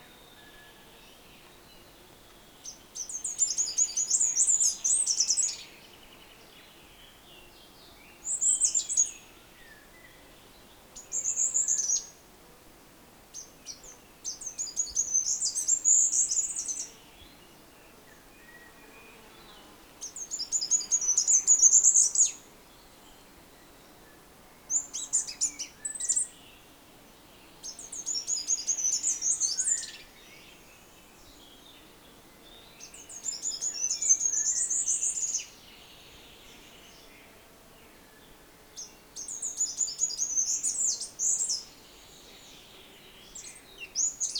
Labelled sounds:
Goldcrest (Regulus regulus)
- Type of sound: song